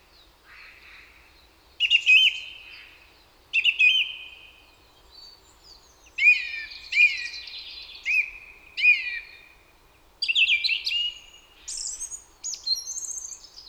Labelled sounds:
Song Thrush (Turdus philomelos)
- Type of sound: song